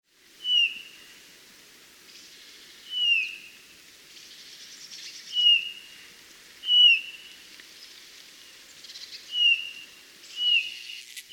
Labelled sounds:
Eurasian Bullfinch (Pyrrhula pyrrhula)
- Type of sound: call, song
- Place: Marcilly-sur-Tille, Côte-d'Or, Burgandy, France
- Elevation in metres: 280
- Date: 2006-03-19 09:30